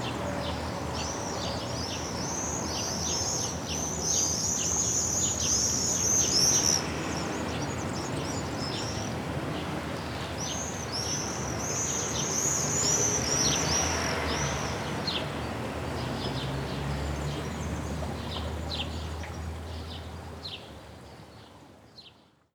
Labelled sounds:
Common Swift (Apus apus)
- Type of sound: flight call